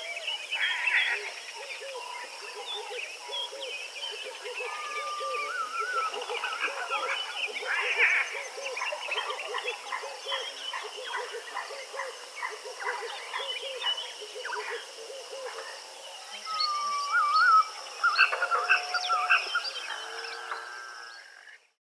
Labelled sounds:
African Green Pigeon (Treron calvus)